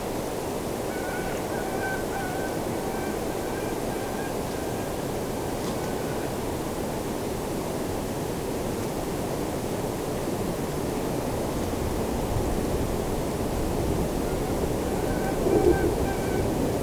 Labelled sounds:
Gyrfalcon (Falco rusticolus)
- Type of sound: song
- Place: Unspecified, Sweden
- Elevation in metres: 700
- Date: 1900-01-01 09:11
- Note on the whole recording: Near known former breeding site for Falco rusticolus